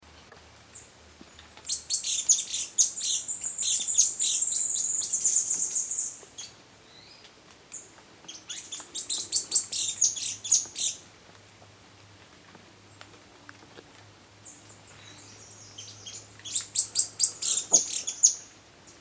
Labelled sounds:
Flavescent Flycatcher (Myiophobus flavicans)
- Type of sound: song
- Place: Mindo, Pichincha, Ecuador
- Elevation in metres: 2050
- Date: 2020-03-01 07:30